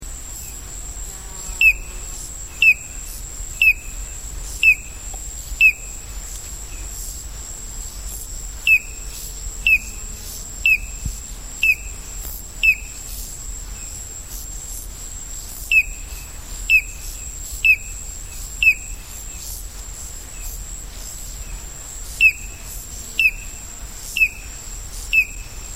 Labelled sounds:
Double-collared Crescentchest (Melanopareia bitorquata)
- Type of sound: song
- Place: Estancia Las Madres, Santa Cruz, Bolivia
- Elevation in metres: 500
- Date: 1994-03-11 9:00